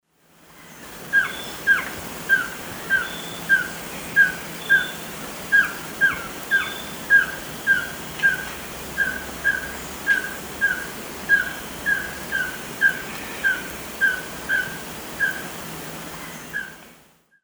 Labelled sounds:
White-streaked Antvireo (Dysithamnus leucostictus)
- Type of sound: call, calls
- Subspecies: leucostictus
- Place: Napo: km 11.6 Narupa-Loreto road, Ecuador
- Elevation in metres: 1300
- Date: 1995-03-24